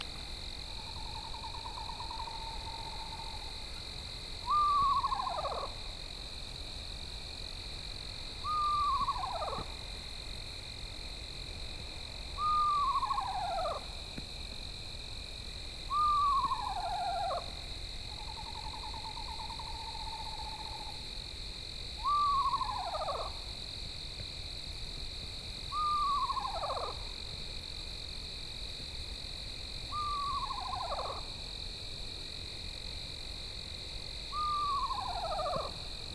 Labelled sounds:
Eastern Screech Owl (Megascops asio)
- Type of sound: song
- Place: Edgartown, Dukes County, Massachusetts, United States
- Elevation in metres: 20
- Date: 2015-10-14 05:30
- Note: EASO from close range in forest clearing. East side of clearing is oaks, west side pines and hemlocks. Good spot for NSWO as well. Bird responded to playback with both song types